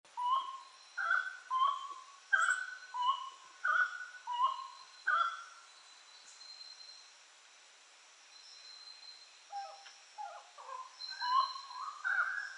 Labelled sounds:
Grey-cowled Wood Rail (Aramides cajaneus)
- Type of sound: song
- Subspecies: cajaneus
- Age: adult
- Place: Chalalán Lodge, Parque Nacional Madidi, La Paz, Bolivia
- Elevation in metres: 360
- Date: 2023-11-01 04:12
- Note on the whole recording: not seen; fully dark in relation to the sun, but a large moon; interval shortened at 2:46 from 0418 hours